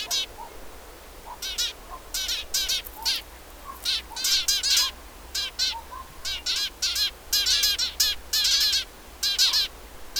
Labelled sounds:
Eurasian Tree Sparrow (Passer montanus)
- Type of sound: call